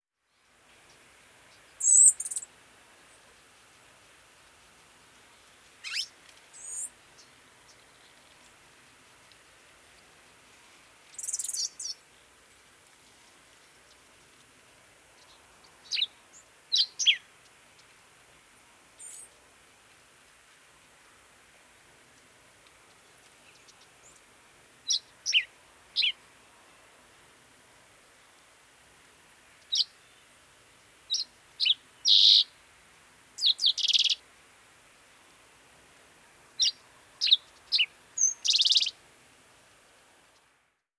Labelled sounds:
Green-tailed Towhee (Pipilo chlorurus)
- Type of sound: call, song
- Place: Tijuana Slough NWR, trail from south end of 5th street, Imperial Beach, California, United States
- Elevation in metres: 0
- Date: 2023-10-10 05:46